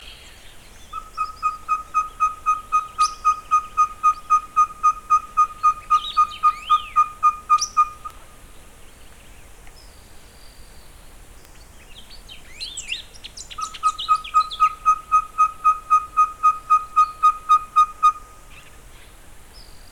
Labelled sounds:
Ferruginous Pygmy Owl (Glaucidium brasilianum)
- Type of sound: song
- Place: Guadeloupe area, Lara, Venezuela
- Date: 2000-07-22 11:00
- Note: ID certainty 100%. (Archiv. tape 111 side A track 41 seq. B)